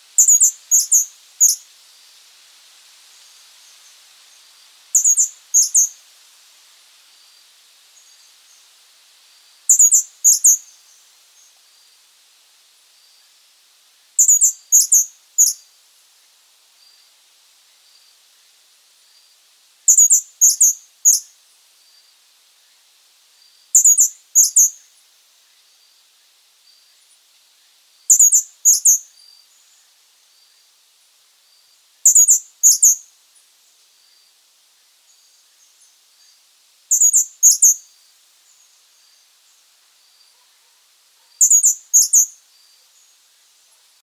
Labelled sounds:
Rufous-tailed Hummingbird (Amazilia tzacatl)
- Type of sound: song